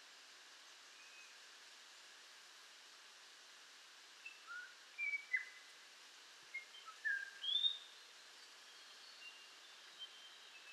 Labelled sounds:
Sinaloa Wren (Thryophilus sinaloa)
- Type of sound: song